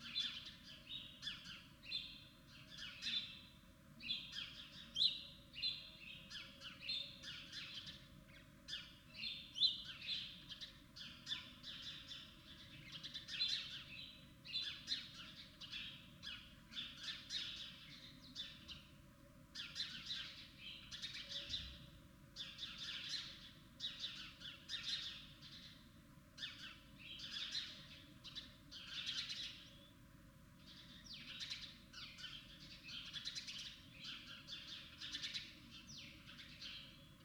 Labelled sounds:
House Sparrow (Passer domesticus)